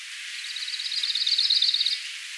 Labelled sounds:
Arctic Warbler (Phylloscopus borealis)
- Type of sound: song
- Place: Baikal Ringing Station, Tankhoy, Irkutsk, Russian Federation
- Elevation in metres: 440
- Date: 2018-06-06 11:09